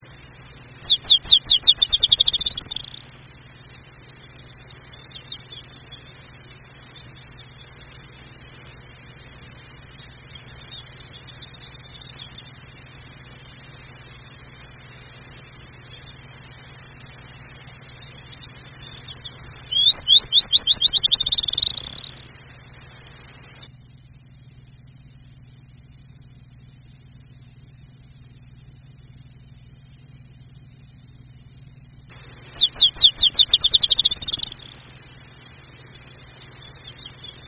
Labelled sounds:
Black-chinned Sparrow (Spizella atrogularis)
- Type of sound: song
- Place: Mount Diablo, Contra Costa County, CA, United States
- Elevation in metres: 1000
- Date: 1977-05-07 08:30